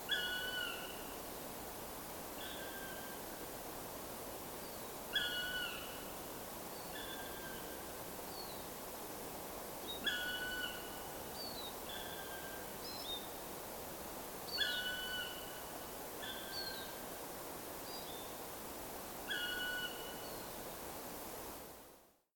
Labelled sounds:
Black Woodpecker (Dryocopus martius)